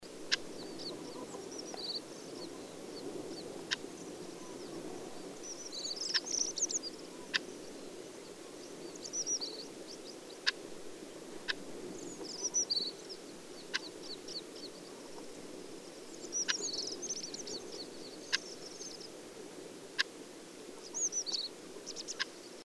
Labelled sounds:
White-throated Bush Chat (Saxicola insignis)
- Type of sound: call
- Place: Bayankhongorijn Khukh Nuur, Mongolia
- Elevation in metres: 3100
- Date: 2013-05-31 21:32